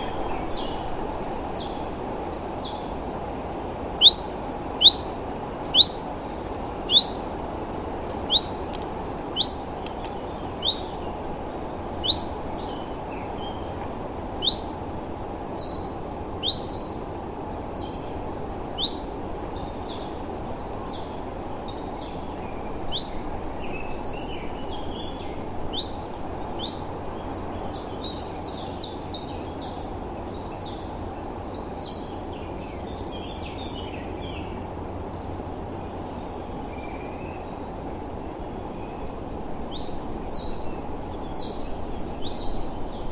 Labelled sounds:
Western Marsh Harrier (Circus aeruginosus)
- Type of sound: call